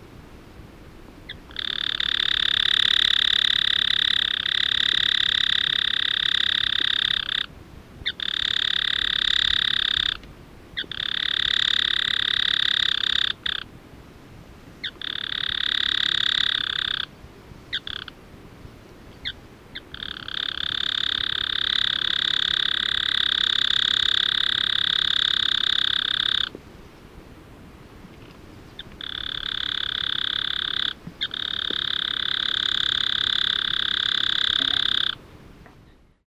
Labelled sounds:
Paramo Tapaculo (Scytalopus opacus)
- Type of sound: song